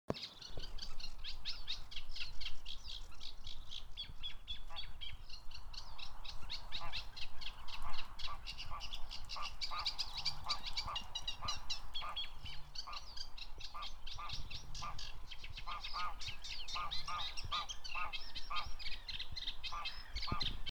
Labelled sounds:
Eurasian Reed Warbler (Acrocephalus scirpaceus)
- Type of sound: song
- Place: Håbo Municipality, Uppsala län, Sweden
- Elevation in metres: 0
- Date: 2020-05-09 11:40